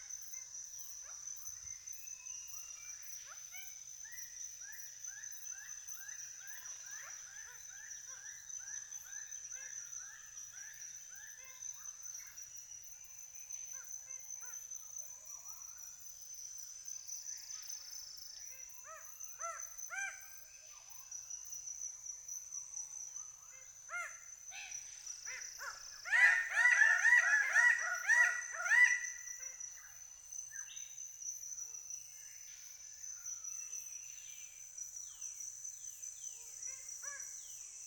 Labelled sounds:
Red Bird-of-paradise (Paradisaea rubra)
- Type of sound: song